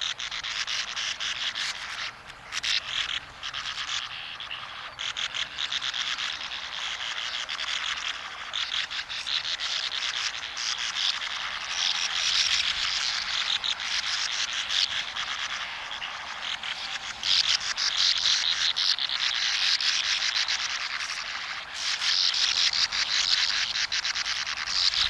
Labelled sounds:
Sand Martin (Riparia riparia)